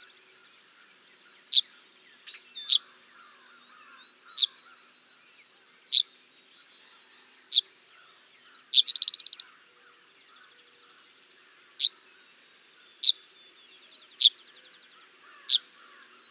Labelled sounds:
Eastern Meadowlark (Sturnella magna)
- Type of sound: call